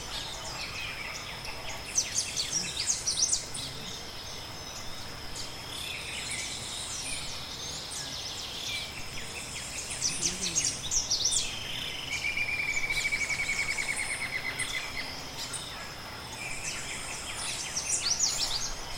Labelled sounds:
Straight-billed Woodcreeper (Dendroplex picus)
- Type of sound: song
- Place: Guaduas, Cundinamarca, Colombia
- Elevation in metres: 1400
- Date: 2017-02-12 07:00
- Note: Same individual as XC383590 but with a long interval of 4 minutes since the vocalization on XC383591